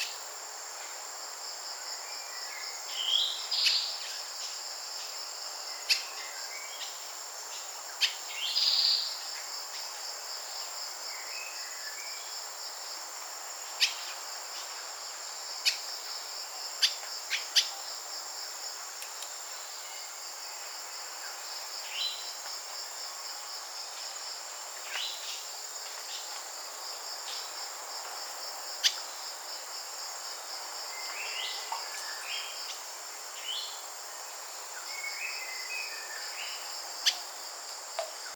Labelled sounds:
Pacific Swallow (Hirundo tahitica)